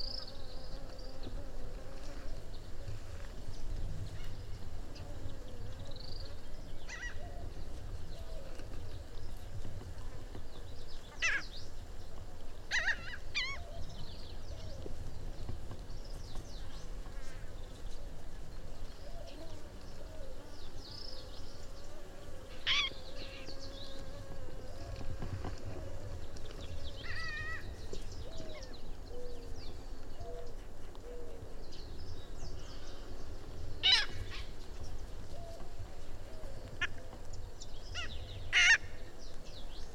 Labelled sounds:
Laughing Gull (Leucophaeus atricilla)
- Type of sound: flight call